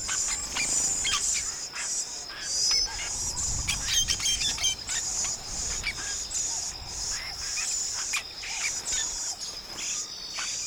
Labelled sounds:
Black-capped Social Weaver (Pseudonigrita cabanisi)
- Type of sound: call